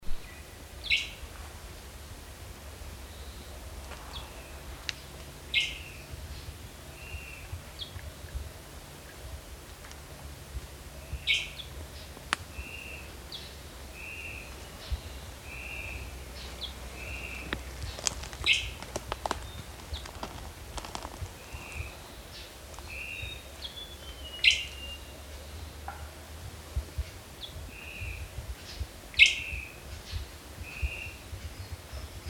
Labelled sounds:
Lesser Melampitta (Melampitta lugubris)
- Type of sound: call
- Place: Tari Gap, between Tari and Mendi, Southern Highlands, Papua New Guinea
- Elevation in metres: 2760
- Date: 2006-12-25 06:50
- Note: Seen well. Tape ref. B 82-89